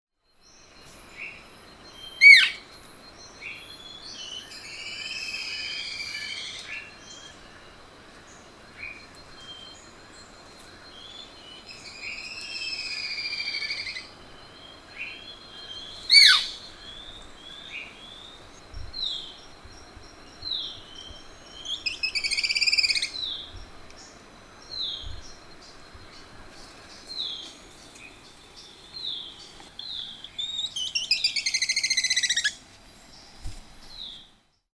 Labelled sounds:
Olive-backed Woodcreeper (Xiphorhynchus triangularis)
- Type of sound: call, song
- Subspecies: triangularis
- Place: Wildsumaco, 5km NW Guagua Sumaco, Napo, Ecuador
- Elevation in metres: 1450
- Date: 2011-02-17 11:15